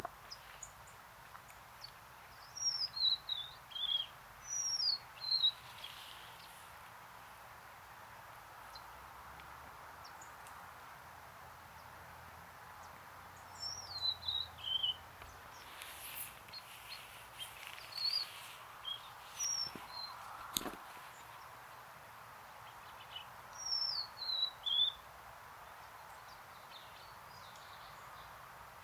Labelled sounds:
Golden-crowned Sparrow (Zonotrichia atricapilla)
- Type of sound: song
- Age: adult
- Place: Swan Lake, Victoria, Vancouver Island, BC, Canada
- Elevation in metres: 10
- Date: 2021-11-10 11:30
- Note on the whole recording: Vocalizations from single individual in bushes close to the ground in wet forest shrub habitat on northeast side of Swan Lake